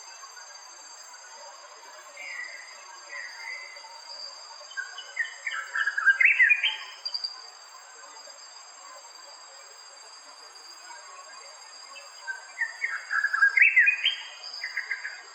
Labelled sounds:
Little Greenbul (Eurillas virens)
- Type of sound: song